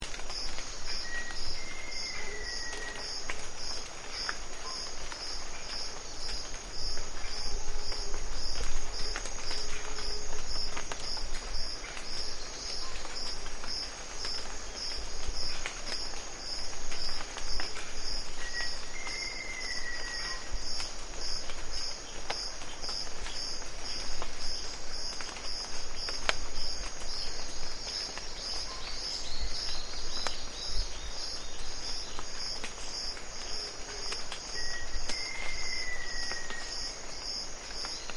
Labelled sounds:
Black-faced Antthrush (Formicarius analis)
- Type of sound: song
- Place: Manu Learning Center, Madre de Dios, Peru
- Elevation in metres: 500
- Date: 2011-07-13 06:23